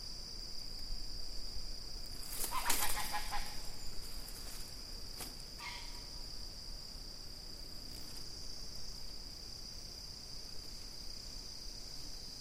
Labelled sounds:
Halmahera Paradise-crow (Lycocorax pyrrhopterus)
- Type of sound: alarm call, call
- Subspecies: morotensis
- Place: East Morotai, Morotai Island, North Maluku, Indonesia
- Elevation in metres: 460
- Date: 2014-07-05 12:21
- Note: Alarm call from one bird, followed by a single-note call from another bird. In logged forest